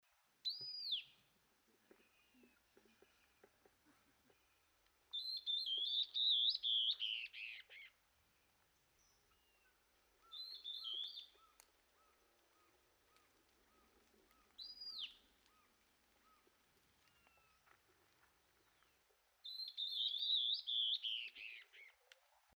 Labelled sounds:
Stripe-backed Antbird (Myrmorchilus strigilatus)
- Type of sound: song
- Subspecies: strigilatus
- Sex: female, male
- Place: Botumirim, Minas Gerais, Brazil
- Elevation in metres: 950
- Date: 2019-08-27 09:00